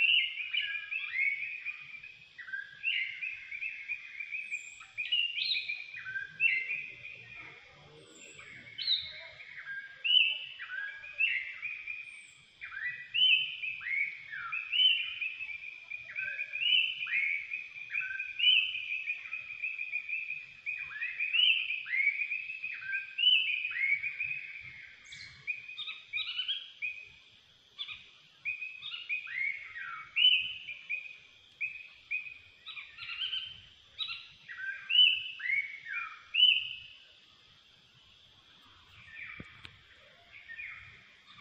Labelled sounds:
Rüppell's Robin-Chat (Cossypha semirufa)